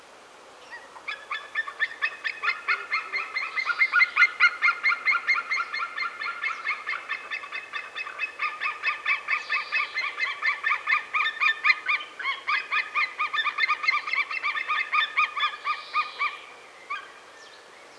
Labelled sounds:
White-tailed Eagle (Haliaeetus albicilla)
- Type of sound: call
- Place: Landkreis Vorpommern-Greifswald (near Bugewitz), Mecklenburg-Vorpommern, Germany
- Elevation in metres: 0
- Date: 2020-07-13 11:30